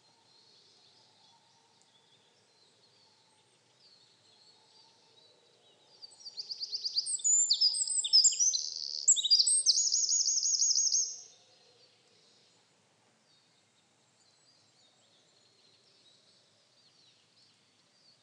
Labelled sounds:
Eurasian Wren (Troglodytes troglodytes)
- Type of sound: song